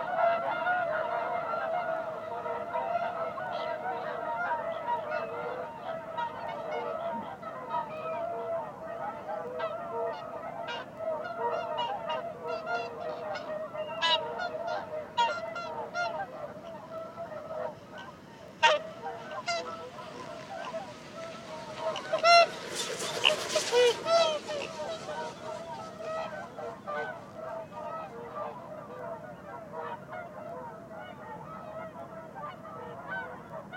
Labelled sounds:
Whooper Swan (Cygnus cygnus)
- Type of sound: nocturnal flight call